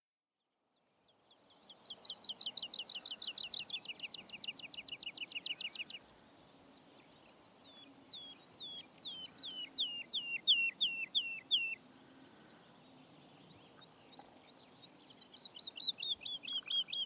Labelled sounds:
Woodlark (Lullula arborea)
- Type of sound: song
- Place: Deelen, Ede, Gelderland, Netherlands
- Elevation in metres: 80
- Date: 2017-04-07 12:28